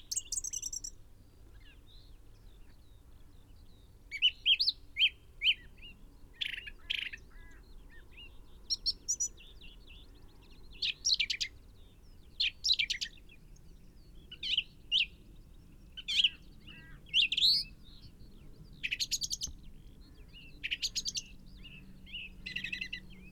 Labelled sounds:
Song Thrush (Turdus philomelos)
- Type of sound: song